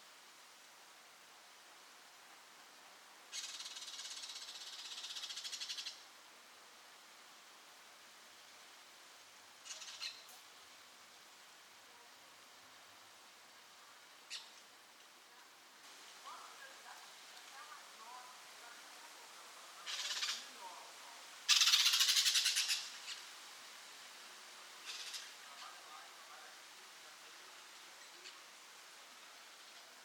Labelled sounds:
Yellow-chevroned Parakeet (Brotogeris chiriri)
- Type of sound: flight call